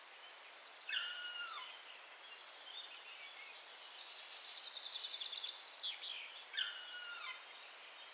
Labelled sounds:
Black Woodpecker (Dryocopus martius)
- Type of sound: call
- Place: Stolowe Mts. NP, (near Szczytna), Powiat kłodzki, Dolnośląskie, Poland
- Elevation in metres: 700
- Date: 2022-07-07 05:40